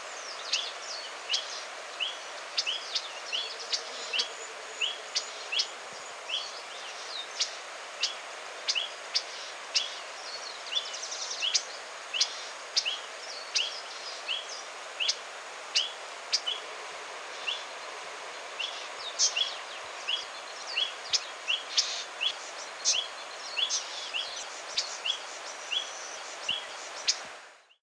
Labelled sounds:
Black-winged Red Bishop (Euplectes hordeaceus)